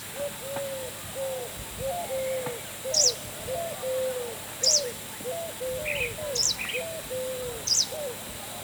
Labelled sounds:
Eurasian Collared Dove (Streptopelia decaocto)
- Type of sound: song
- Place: Chitwan (near Bharatpur), Narayani, Central Development Region, Nepal
- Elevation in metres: 190
- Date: 1987-01-11 11:00
- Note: One at ege of open sal forest